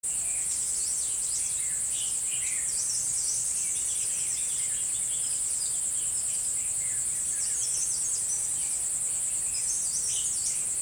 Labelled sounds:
Blyth's Leaf Warbler (Phylloscopus reguloides)
- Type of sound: song
- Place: Tatkon, Yamethin, Naypyidaw Union Territory, Myanmar
- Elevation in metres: 440
- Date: 2015-10-28 09:00